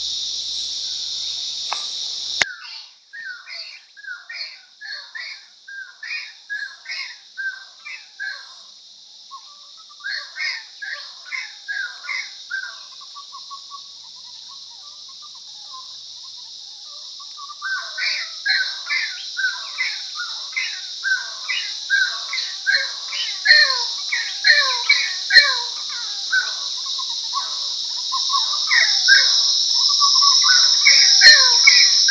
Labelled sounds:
Pale-vented Bush-hen (Amaurornis moluccana)
- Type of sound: call